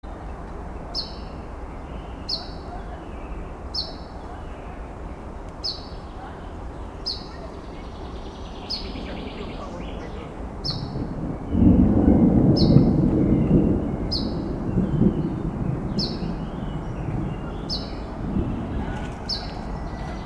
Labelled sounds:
Common Chaffinch (Fringilla coelebs)
- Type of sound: call
- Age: juvenile
- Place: Pitomnik (near Cheboksary), Gorod Cheboksary, Chuvashia, Russian Federation
- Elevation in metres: 190
- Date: 2019-06-10 10:30